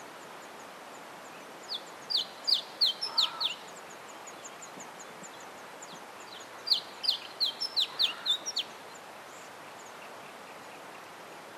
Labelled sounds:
Cape Bunting (Emberiza capensis)
- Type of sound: song
- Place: Grahamstown, Western District, Eastern Cape, South Africa
- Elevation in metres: 340
- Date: 2019-04-28 07:00
- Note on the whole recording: A male bird seen singing from the top of a bush in thick mist early in the morning in autumn